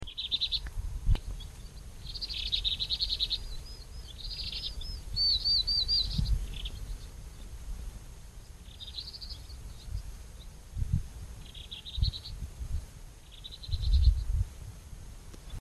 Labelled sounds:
Vinous-throated Parrotbill (Sinosuthora webbiana)
- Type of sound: call
- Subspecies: fulvicauda
- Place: Geumho-ho Lake, Haenam-gun, Jeollanam-do, South Korea
- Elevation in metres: 0
- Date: 2015-01-04 16:30